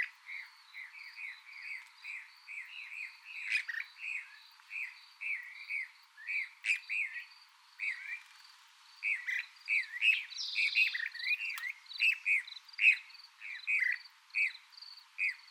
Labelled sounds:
Brown-crested Flycatcher (Myiarchus tyrannulus)
- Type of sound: call